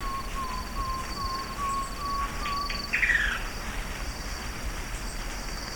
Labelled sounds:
Ruddy Tody-Flycatcher (Poecilotriccus russatus)
- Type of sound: song?
- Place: La Escalera, Sierra de Lema, Bolívar, Venezuela
- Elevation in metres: 1300
- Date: 1994-07-13